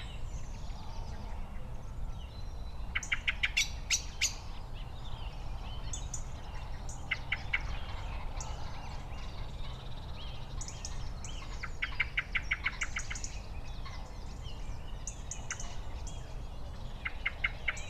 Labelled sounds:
Common Blackbird (Turdus merula)